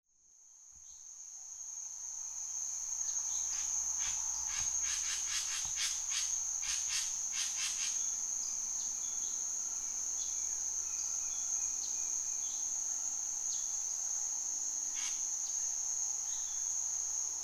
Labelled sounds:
Red-throated Ant Tanager (Habia fuscicauda)
- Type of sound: call
- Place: Hopeville, Toledo District, Belize
- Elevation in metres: 10
- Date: 2016-12-09 17:00